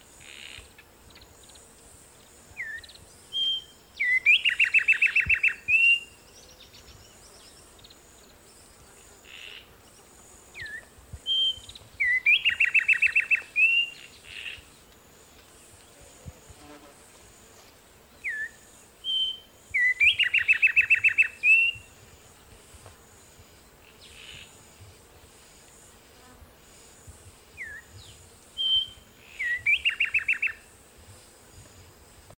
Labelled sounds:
Black-striped Sparrow (Arremonops conirostris)
- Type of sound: song